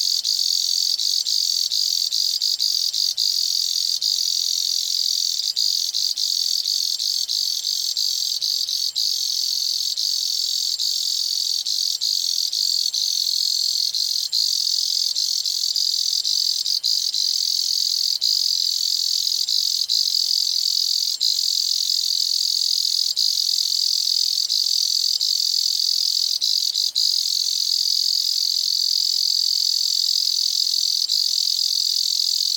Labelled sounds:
Hexacentrus fuscipes
- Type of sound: calling song